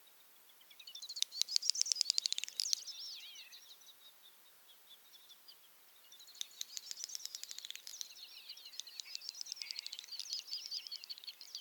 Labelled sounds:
Great Snipe (Gallinago media)
- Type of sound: song